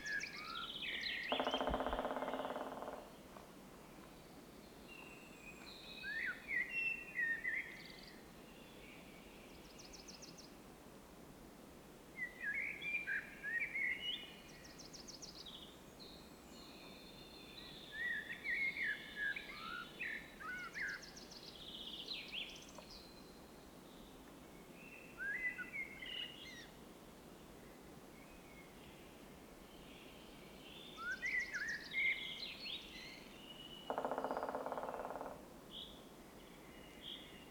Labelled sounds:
Black Woodpecker (Dryocopus martius)
- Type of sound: drumming
- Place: Stolowe Mts. NP, Kudowa-Zdrój, kłodzki, Województwo dolnośląskie, Poland
- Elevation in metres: 750
- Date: 2021-06-10 19:15
- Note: beech $ spruce forest